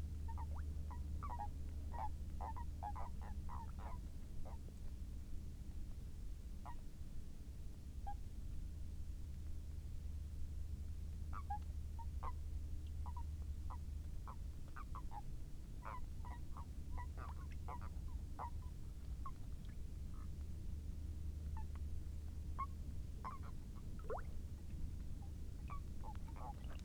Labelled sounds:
Common Toad (Bufo bufo)
- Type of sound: advertisement call